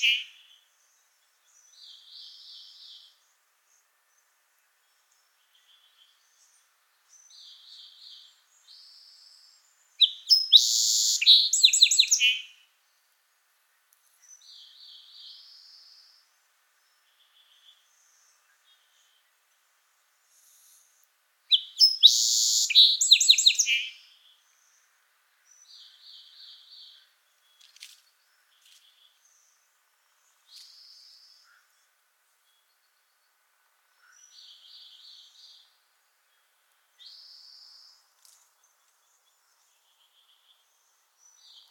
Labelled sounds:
Song Sparrow (Melospiza melodia)
- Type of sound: song